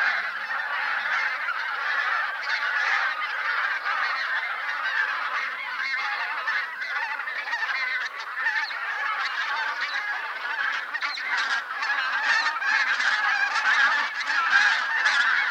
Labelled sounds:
Tundra Bean Goose (Anser serrirostris)
- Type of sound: flight call